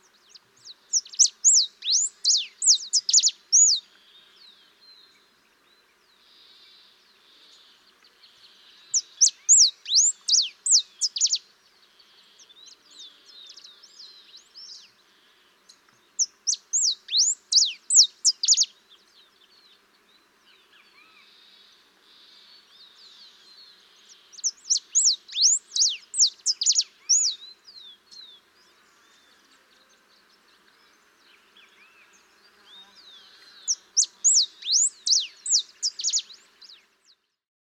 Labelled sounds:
Ringed Warbling Finch (Microspingus torquatus)
- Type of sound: song